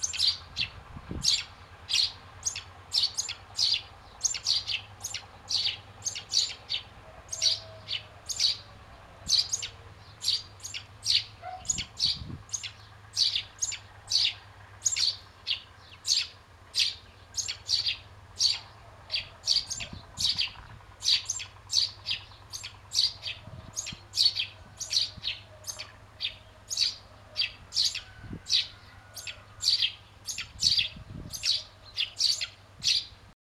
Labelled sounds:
Eurasian Tree Sparrow (Passer montanus)
- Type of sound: song